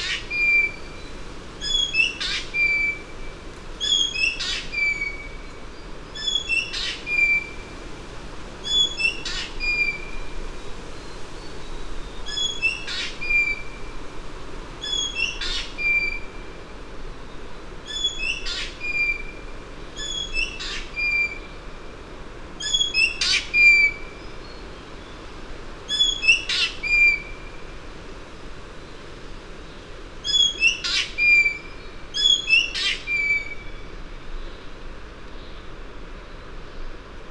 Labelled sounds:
Indochinese Green Magpie (Cissa hypoleuca)
- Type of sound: song